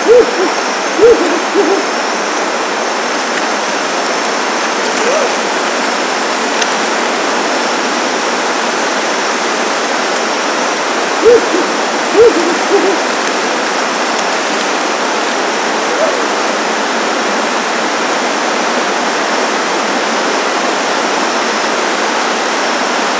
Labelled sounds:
African Wood Owl (Strix woodfordii)
- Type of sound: song